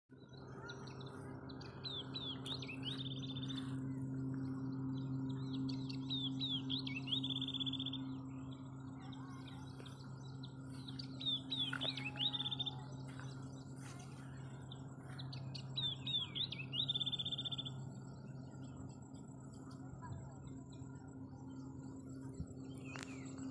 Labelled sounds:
Yellow-eyed Babbler (Chrysomma sinense)
- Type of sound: song
- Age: adult
- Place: Maruti BTPS Wetland - मारुती बी.टी.पि.एस मैदान (near Bhusawal), Nashik Division, Maharashtra, India
- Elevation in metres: 200
- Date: 2023-08-02